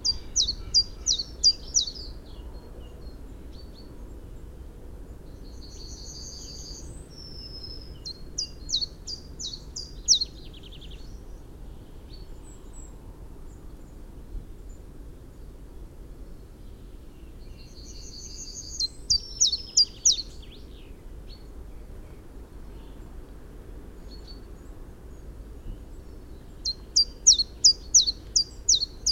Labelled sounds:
Common Chiffchaff (Phylloscopus collybita)
- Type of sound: song